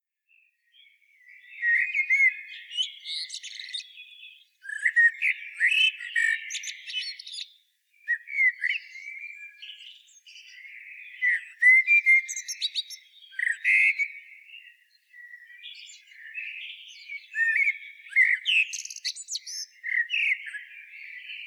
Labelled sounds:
Common Blackbird (Turdus merula)
- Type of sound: song
- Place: Essen-Werden, Ruhrgebiet, Nordrhein-Westfalen, Germany
- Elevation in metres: 90
- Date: 2017-06-11 04:04